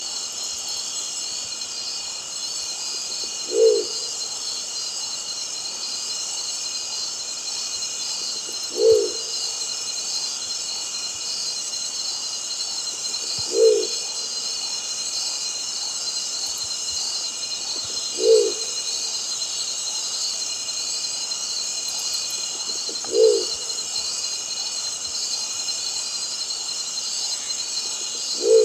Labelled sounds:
Crested Owl (Lophostrix cristata)
- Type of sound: song
- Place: Carajás, Salobo area, Pará, Brazil
- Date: 2005-01-19 19:00
- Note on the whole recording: ID certainty 100%. (Archiv. tape 356 side B track 4 seq. A)